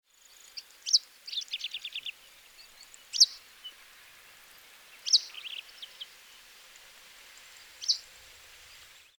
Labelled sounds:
Cape Wagtail (Motacilla capensis)
- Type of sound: flight call
- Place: Chitunta plain, Mwinilunga, North-Western province, Zambia
- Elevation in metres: 1400
- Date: 2021-12-10